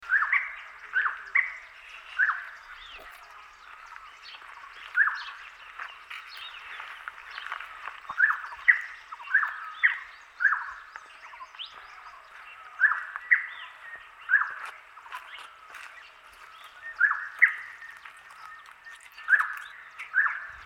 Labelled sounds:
Rusty-cheeked Scimitar Babbler (Erythrogenys erythrogenys)
- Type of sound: song
- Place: Kaladhungi, Nainital, Uttarakhand, India
- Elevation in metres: 420
- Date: 2016-04-06 12:00